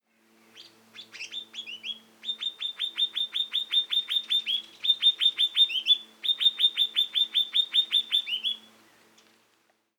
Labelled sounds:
Mascarene Paradise Flycatcher (Terpsiphone bourbonnensis)
- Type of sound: song
- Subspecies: bourbonnensis
- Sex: female
- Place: Bébour, Saint-Benoît, France
- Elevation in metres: 1400
- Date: 2017-10-09 10:30
- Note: Same bird as XC471899. High-pass filtered (750Hz, 6dB)